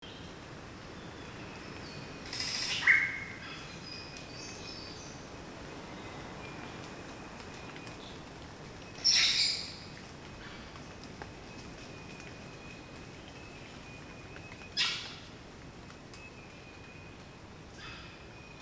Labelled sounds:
Tooth-billed Bowerbird (Scenopoeetes dentirostris)
- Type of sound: song
- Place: Mt Lewis, Atherton Tableland, Qld, Australia
- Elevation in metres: 1000
- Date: 2011-11-10 09:00